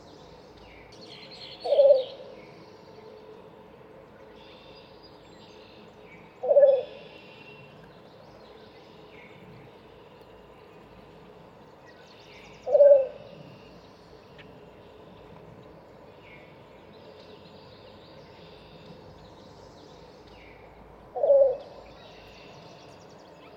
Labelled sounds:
Least Bittern (Ixobrychus exilis)
- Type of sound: call
- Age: adult
- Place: Beaver Brook Great Meadow, Hollis, Hillsborough County, New Hampshire, United States
- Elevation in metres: 60
- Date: 2021-05-17 17:00